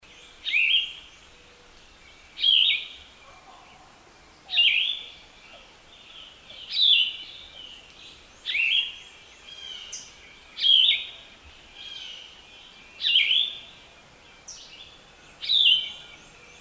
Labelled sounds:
Yellow-throated Vireo (Vireo flavifrons)
- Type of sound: song
- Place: Foothills Parkway, Walland, Tennessee, United States
- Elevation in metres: 1000
- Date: 2012-05-06
- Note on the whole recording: Response to playback of XC100596, came down quite close